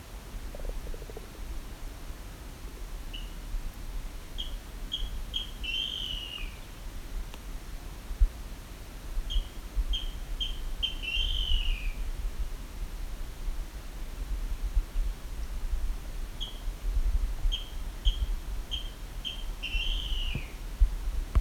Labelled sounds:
Water Rail (Rallus aquaticus)
- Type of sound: song
- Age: adult
- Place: Aasetjoerni, Austrheim, Hordaland, Norway
- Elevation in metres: 20
- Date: 2020-06-23 00:30
- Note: Bird singing from area with a small lake with some small trees and grass around